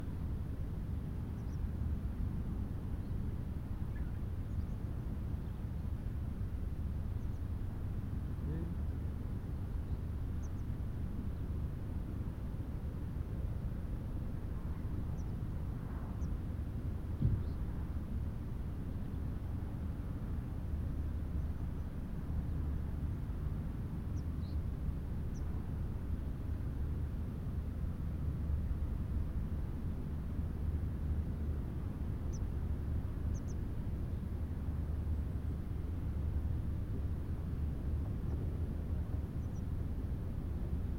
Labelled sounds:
Grey Wagtail (Motacilla cinerea)
- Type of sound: flight call
- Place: Wellerlooi, Bergen, Limburg, Netherlands
- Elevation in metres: 30
- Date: 2019-10-15 08:47